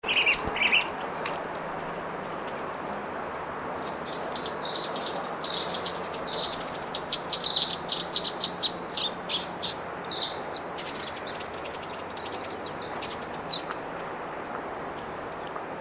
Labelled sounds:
White-tailed Nuthatch (Sitta himalayensis)
- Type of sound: call
- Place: Mongar, Bhutan
- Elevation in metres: 1600
- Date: 2012-11-18 13:00
- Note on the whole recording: Two birds moving through open woodland next to the road